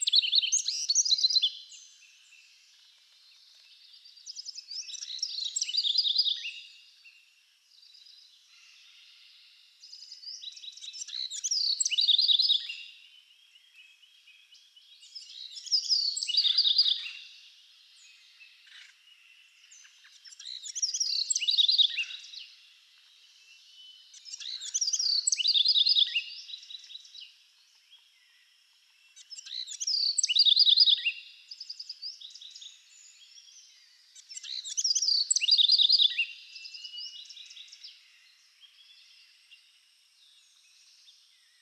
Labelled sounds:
House Wren (Troglodytes aedon)
- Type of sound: song